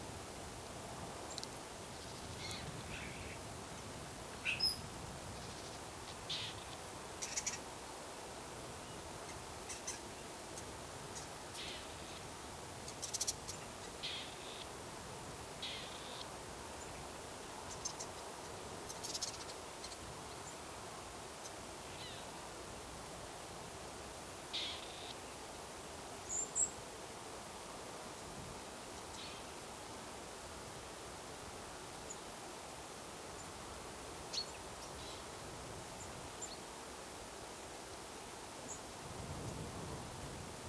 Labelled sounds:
Common Starling (Sturnus vulgaris)